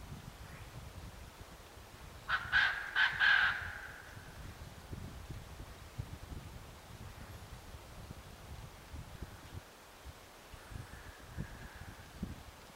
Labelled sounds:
Koklass Pheasant (Pucrasia macrolopha)
- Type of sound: call